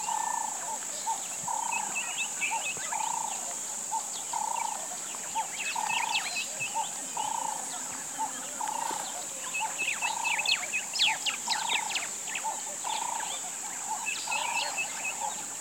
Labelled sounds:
Ring-necked Dove (Streptopelia capicola)
- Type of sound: song